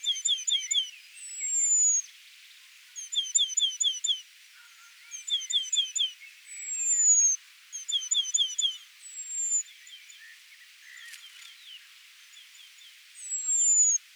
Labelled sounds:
Eurasian Penduline Tit (Remiz pendulinus)
- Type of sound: song